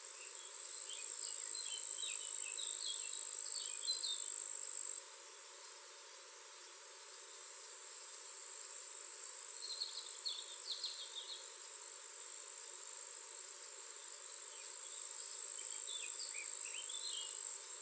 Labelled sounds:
European Robin (Erithacus rubecula)
- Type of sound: song